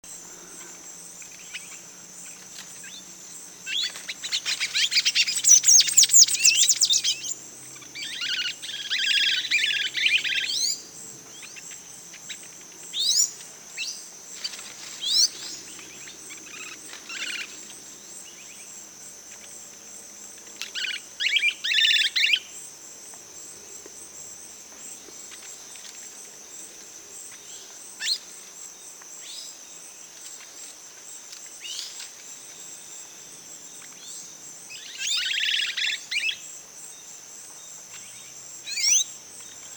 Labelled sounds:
Yellow-throated Flycatcher (Conopias parvus)
- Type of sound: call, song
- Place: Humaitá, AM. Sítio Boa Fé, Brazil
- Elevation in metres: 60
- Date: 2003-03-31 11:57
- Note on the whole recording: terra firme forest - 3 birds at the top of a palm